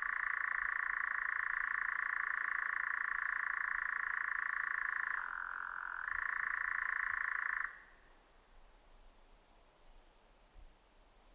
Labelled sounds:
European Nightjar (Caprimulgus europaeus)